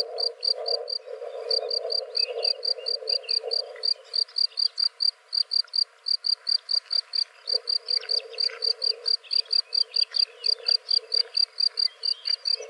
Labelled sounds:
Field Cricket (Gryllus campestris)
- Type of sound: song